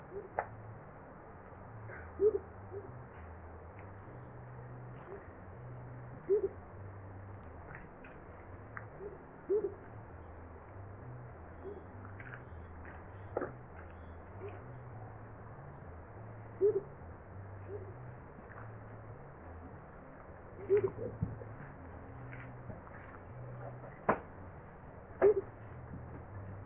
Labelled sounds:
Rufous Motmot (Baryphthengus martii)
- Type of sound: song
- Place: Casa Divina Lodge, Mindo, Pichincha, Ecuador
- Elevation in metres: 1300
- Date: 2021-09-14 16:04